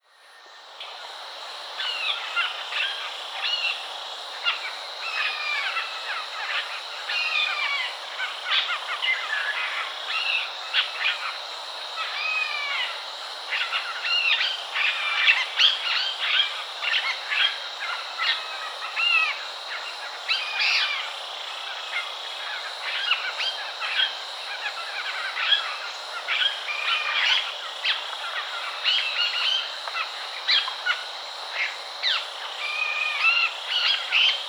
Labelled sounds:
Black Bulbul (Hypsipetes leucocephalus)
- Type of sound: call
- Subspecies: psaroides
- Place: Kalsee Eco-Lodge, Annapurna, Pokhara, Nepal
- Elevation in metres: 1900
- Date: 2023-10-29 16:14